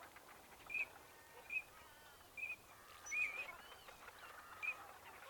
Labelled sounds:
Eurasian Teal (Anas crecca)
- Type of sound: call
- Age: adult
- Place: Goulven, Finistere, Brittany, France
- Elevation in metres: 0
- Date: 2021-01-08 12:26